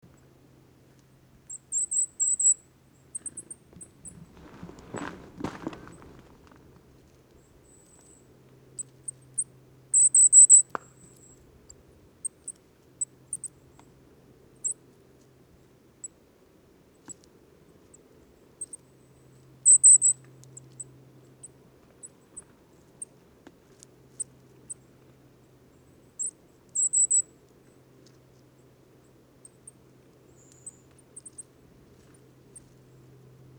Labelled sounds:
Goldcrest (Regulus regulus)
- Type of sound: call
- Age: adult
- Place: Valdrôme, Drôme, Auvergne-Rhône-Alpes, France
- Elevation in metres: 1300
- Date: 2020-01-01 12:30